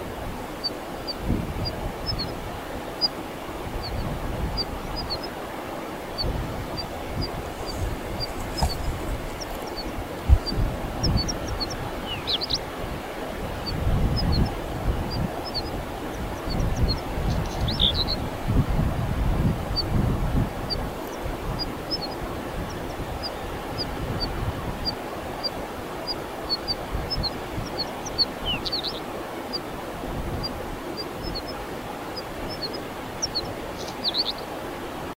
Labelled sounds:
Northern Wheatear (Oenanthe oenanthe)
- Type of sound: song